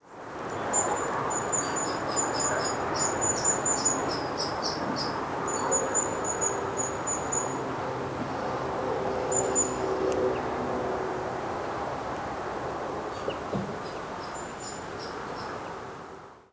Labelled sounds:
Common Firecrest (Regulus ignicapilla)
- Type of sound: call
- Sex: male
- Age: adult
- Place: Ribeira da Assêca - Ponte São Domingos, Tavira, Faro, Portugal
- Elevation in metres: 10
- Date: 2023-01-20 17:08